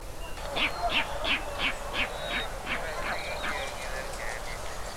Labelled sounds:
Virginia Rail (Rallus limicola)
- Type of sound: call
- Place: Almoloya marshes, México, Mexico
- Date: 2003-04-18 18:30
- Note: ID certainty 80%. (Archiv. tape 169 side B track 15 seq. C)